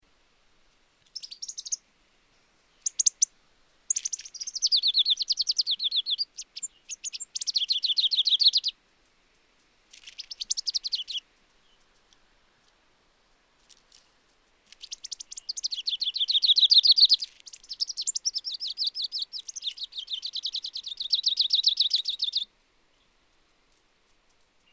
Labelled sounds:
Grace's Warbler (Setophaga graciae)
- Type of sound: song
- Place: Spring Gulch, Chaffee Co., Colorado, United States
- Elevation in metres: 2500
- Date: 2012-05-29 19:30
- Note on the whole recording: an unusual song type from an agitated bird about 15 minutes after playback, but in response to pishing, when it came in fairly close on the lower branches of a large Ponderosa pine tree. I believe this is what BNA calls 'unstereotyped song'